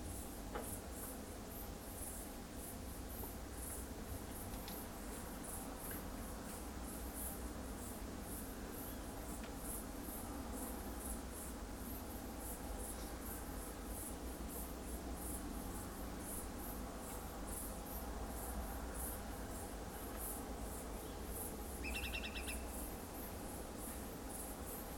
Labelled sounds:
Eurasian Whimbrel (Numenius phaeopus)
- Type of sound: nocturnal flight call